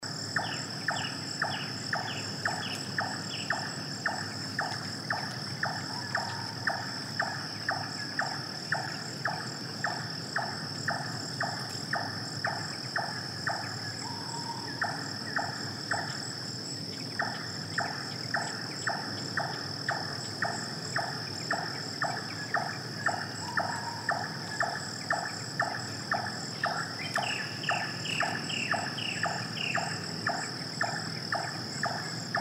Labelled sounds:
Large-tailed Nightjar (Caprimulgus macrurus)
- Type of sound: song
- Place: Ko Phra Thong Island Nature Resort, Thailand
- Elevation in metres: 10
- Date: 2016-02-18 06:18
- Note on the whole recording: Extended cut of highly repetitive percussive notes from bird ~40m? from recordist, in forested area just outside resort grounds around dawn. Signal amplified several dB and low-freq noise filtered. Audiobomb from unknown bird around 1m40s in